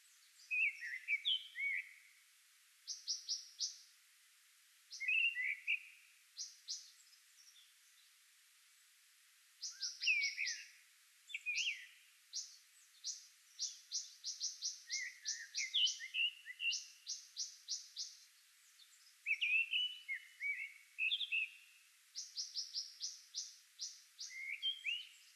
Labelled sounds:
Chinese Thrush (Turdus mupinensis)
- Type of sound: song